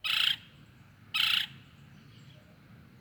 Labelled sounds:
Red-crowned Woodpecker (Melanerpes rubricapillus)
- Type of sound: song
- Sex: male
- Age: adult
- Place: Parque de Multicentro, Cali, Valle del Cauca, Colombia
- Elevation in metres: 1000
- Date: 2020-03-25 07:00
- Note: 1 male singing within the nest in a dead tree above 2 meters. Recorded with Samsung A7, original in wav format, not modified